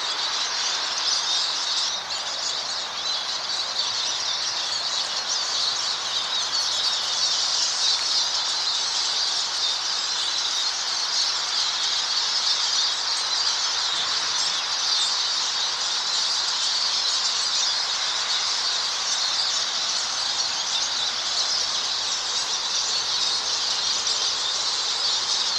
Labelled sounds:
Eurasian Siskin (Spinus spinus)
- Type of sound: call